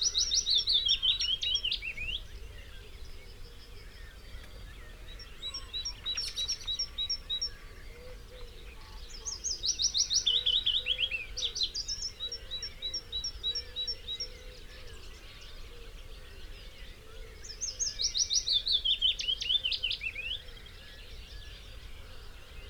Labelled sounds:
Willow Warbler (Phylloscopus trochilus)
- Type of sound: song